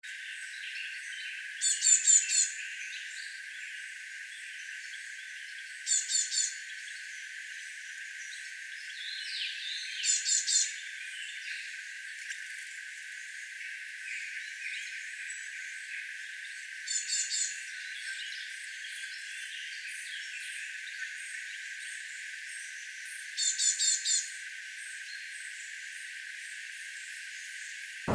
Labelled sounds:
Great Tit (Parus major)
- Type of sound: begging call
- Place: Cheboksary, gorod Cheboksary, Республика Чувашская - Чувашия, Russian Federation
- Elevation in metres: 190
- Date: 2014-06-26 14:30